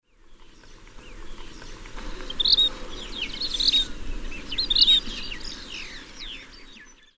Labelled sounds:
Vermilion Flycatcher (Pyrocephalus obscurus)
- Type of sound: song
- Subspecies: piurae
- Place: Guayas: "Ecuasal", near Salinas, Santa Elena Peninsula, Ecuador
- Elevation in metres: 10